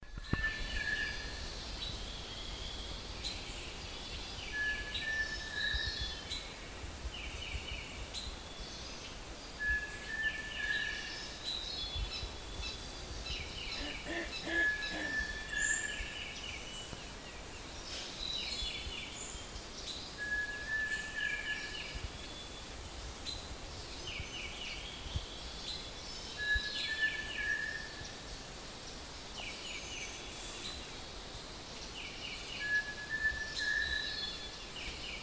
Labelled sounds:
Pheasant Cuckoo (Dromococcyx phasianellus)
- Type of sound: song
- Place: Toro 1000 camp, Saslaya BOSAWAS, Nicaragua
- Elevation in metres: 1000
- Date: 2016-03-17 06:00
- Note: Recording not modified. Primary forest